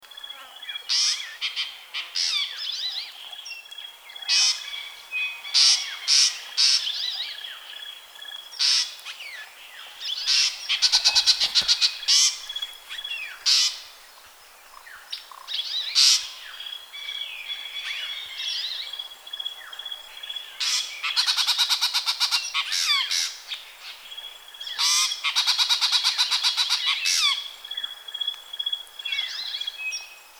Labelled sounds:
Fork-tailed Drongo (Dicrurus adsimilis)
- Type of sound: call
- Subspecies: fugax
- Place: Dzalanyama Forest Reserve, southern access road, Central Region, Malawi
- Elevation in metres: 1200
- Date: 2015-11-26 11:07